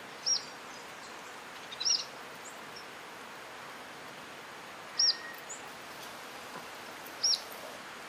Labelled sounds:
Grey Elaenia (Myiopagis caniceps)
- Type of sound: call
- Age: adult
- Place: Cristianópolis, Fazenda Marco Polo - Goiás, Brazil
- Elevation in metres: 800
- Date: 2022-07-09 11:04